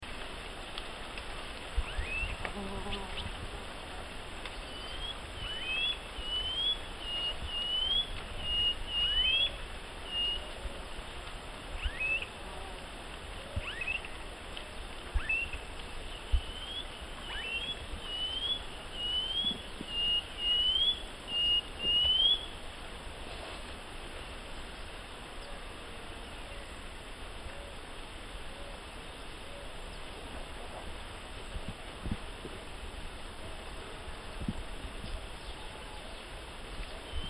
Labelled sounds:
White-bellied Seedeater (Sporophila leucoptera)
- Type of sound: song
- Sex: male
- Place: Floresta Estadual Rio Preto-Jacundá, Machadinho d'Oeste, Rondônia, Brazil
- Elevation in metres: 80
- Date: 2014-02-01 16:00